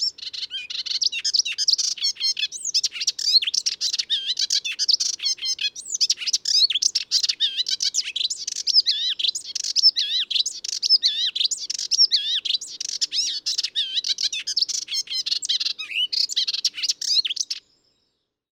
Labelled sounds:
Melodious Warbler (Hippolais polyglotta)
- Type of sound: song